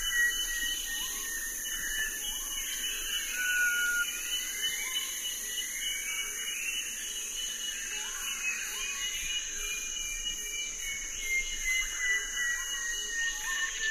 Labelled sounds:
Yellow Longbill (Macrosphenus flavicans)